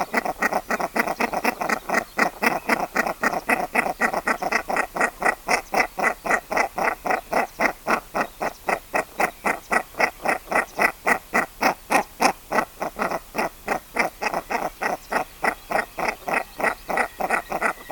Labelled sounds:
Red-breasted Merganser (Mergus serrator)
- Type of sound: call